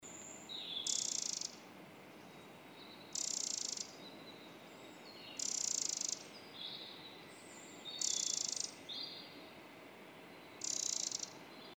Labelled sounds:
Eurasian Wren (Troglodytes troglodytes)
- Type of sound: call
- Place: Rosslyn Hill (Stop G) (near London), Greater London, England, United Kingdom
- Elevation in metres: 80
- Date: 2015-04-06 08:30